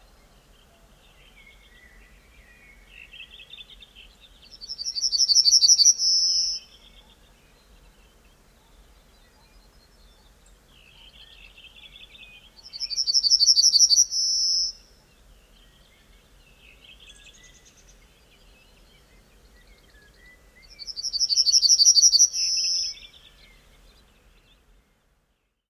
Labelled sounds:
Yellowhammer (Emberiza citrinella)
- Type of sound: song